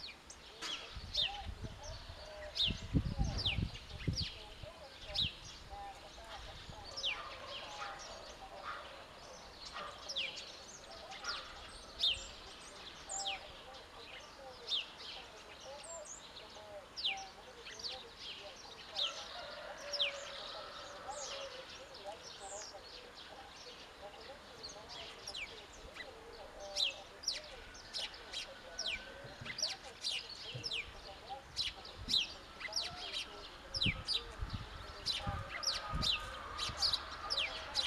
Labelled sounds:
Eurasian Tree Sparrow (Passer montanus)